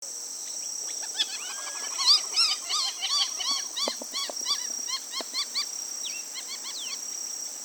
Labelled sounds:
Wattled Jacana (Jacana jacana)
- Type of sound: call
- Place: Água Clara, Mato Grosso do Sul, Brazil
- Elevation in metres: 320
- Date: 2013-11-07 07:00
- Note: FCF0845 - Fonoteca Casa da Floresta